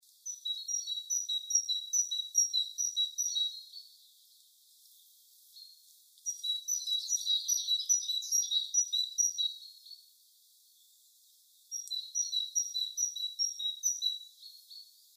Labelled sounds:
Great Tit (Parus major)
- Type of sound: song
- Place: United Kingdom Bolam Lake, Northumberland, United Kingdom
- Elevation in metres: 127
- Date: 2012-02-12 09:15